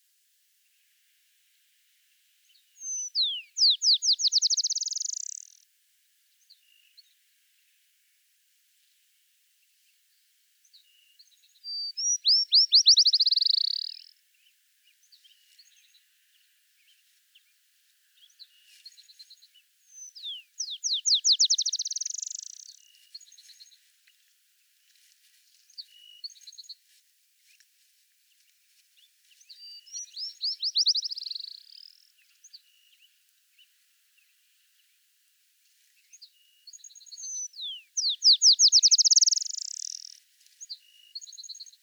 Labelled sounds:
Black-chinned Sparrow (Spizella atrogularis)
- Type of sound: song